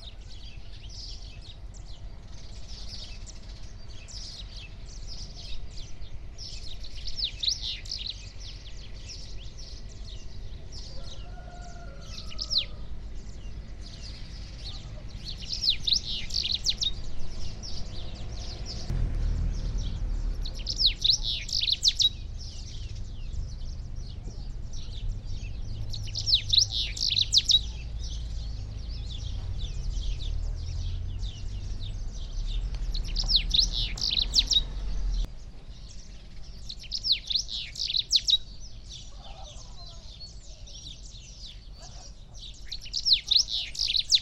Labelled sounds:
House Bunting (Emberiza sahari)
- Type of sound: song